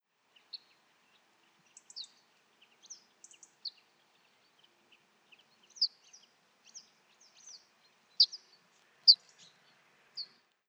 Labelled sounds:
Ortolan Bunting (Emberiza hortulana)
- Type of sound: flight call
- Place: Djäkneböle, Umeå, Västerbottens län, Sweden
- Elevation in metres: 40
- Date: 2021-08-24 07:00